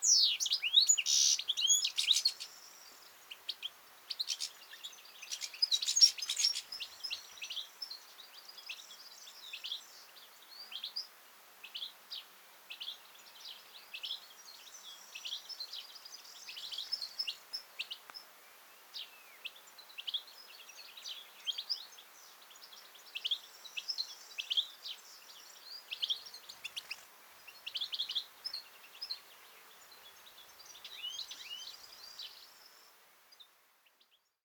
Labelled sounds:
European Goldfinch (Carduelis carduelis)